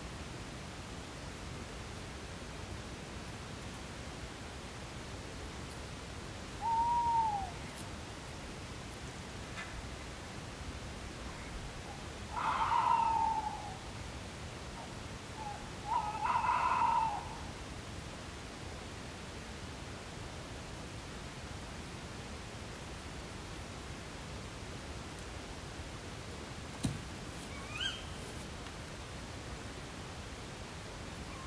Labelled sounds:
Tawny Owl (Strix aluco)